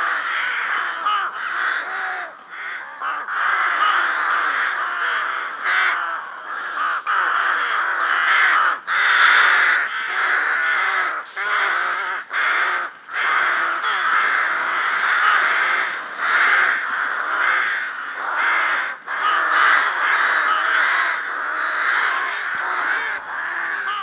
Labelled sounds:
Rook (Corvus frugilegus)
- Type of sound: call